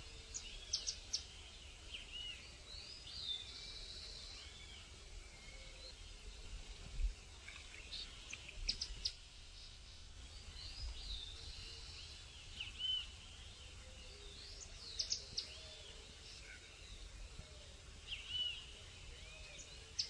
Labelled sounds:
White-crested Tyrannulet (Serpophaga subcristata)
- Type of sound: call